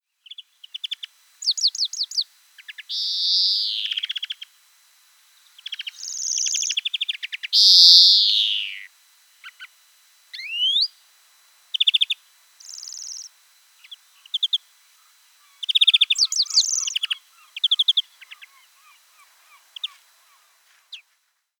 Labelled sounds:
European Greenfinch (Chloris chloris)
- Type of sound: song
- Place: Træna, Nordland, Norway
- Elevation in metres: 0
- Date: 2015-05-25 10:30